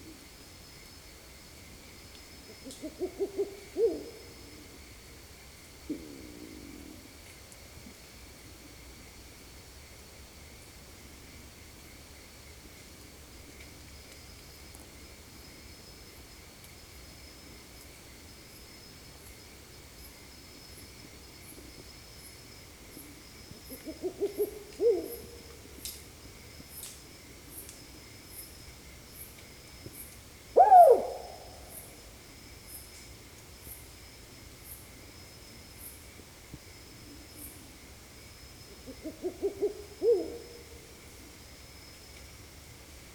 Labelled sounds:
Black-banded Owl (Strix huhula)